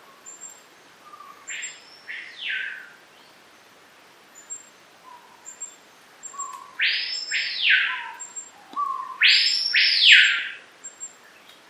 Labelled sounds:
Screaming Piha (Lipaugus vociferans)
- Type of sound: song
- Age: adult
- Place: ESEC de Murici, Murici-AL, Alagoas, Brazil
- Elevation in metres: 600
- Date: 2022-01-11 10:50